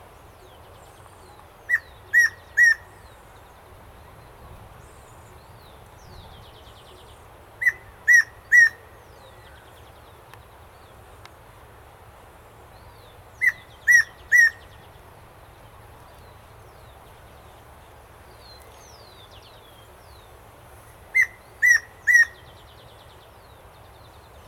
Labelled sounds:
Tawny Antpitta (Grallaria quitensis)
- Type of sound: song
- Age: adult
- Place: Sendero Termas de Papallacta, Quijos, Napo, Ecuador
- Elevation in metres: 3300
- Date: 2021-12-12 16:00
- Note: About 3m away in elfin forest